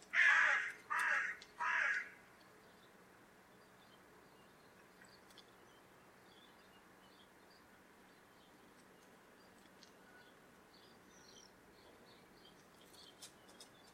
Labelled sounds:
Hooded Crow (Corvus cornix)